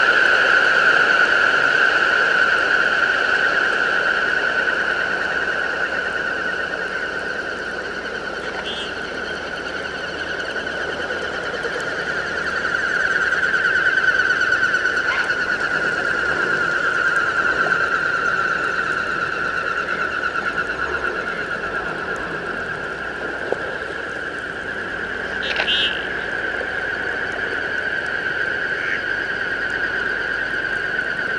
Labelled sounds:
Common Goldeneye (Bucephala clangula)
- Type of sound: flight call